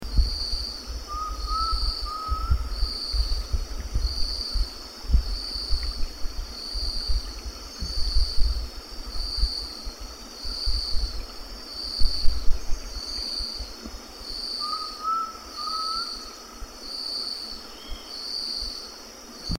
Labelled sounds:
Undulated Tinamou (Crypturellus undulatus)
- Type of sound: song
- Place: Três Lagoas, Mato Grosso do Sul, Brazil
- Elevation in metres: 320
- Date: 2011-08-15 06:30
- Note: Casa da Floresta - FNJV 29697